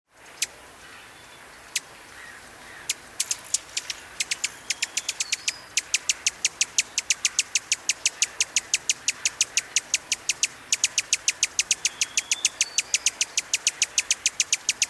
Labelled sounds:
Allen's Hummingbird (Selasphorus sasin)
- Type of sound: call
- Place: Tijuana Slough National Wildlife Refuge visitor center, Imperial Beach, San Diego County, California, United States
- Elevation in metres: 0
- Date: 2021-12-04 11:05